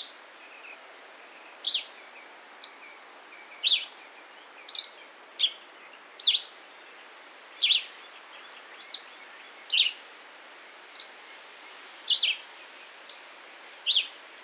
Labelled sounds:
Yellow-green Vireo (Vireo flavoviridis)
- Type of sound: song